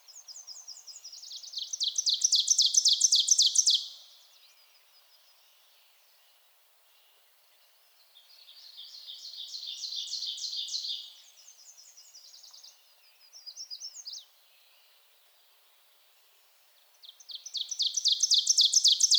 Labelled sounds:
Ovenbird (Seiurus aurocapilla)
- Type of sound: song